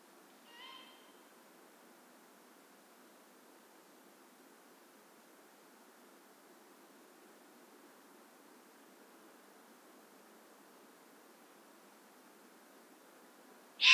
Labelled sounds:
Great Horned Owl (Bubo virginianus)